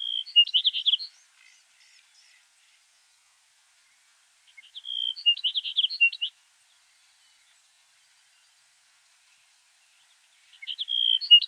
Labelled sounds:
Sagebrush Sparrow (Artemisiospiza nevadensis)